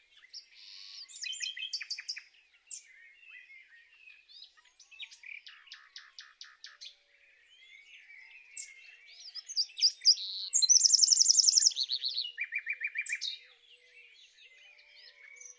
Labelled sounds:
Common Blackbird (Turdus merula)